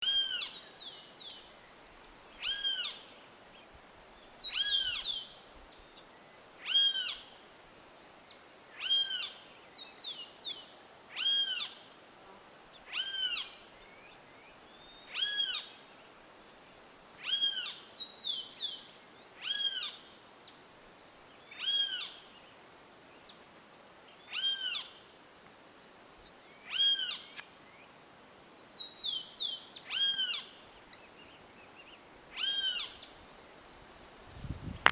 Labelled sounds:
Great Kiskadee (Pitangus sulphuratus)
- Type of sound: song
- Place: Minas Gerais, Brazil
- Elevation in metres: 850
- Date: 2013-12-01 10:00